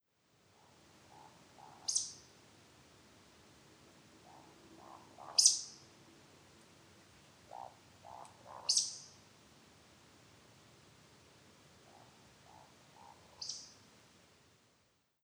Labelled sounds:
Eurasian Woodcock (Scolopax rusticola)
- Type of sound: song
- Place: Kåddis, Umeå, Västerbottens län, Sweden
- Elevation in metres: 60
- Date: 2022-07-19 04:30